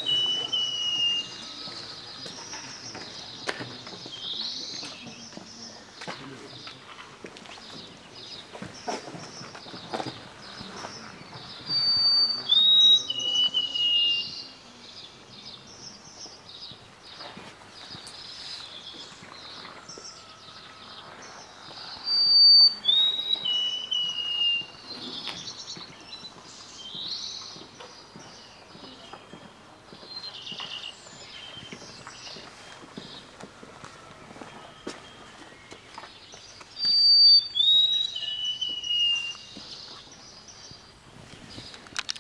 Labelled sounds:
White-throated Sparrow (Zonotrichia albicollis)
- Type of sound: song